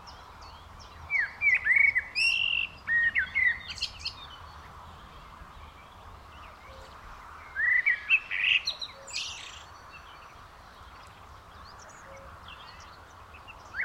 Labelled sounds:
Common Blackbird (Turdus merula)
- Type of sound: song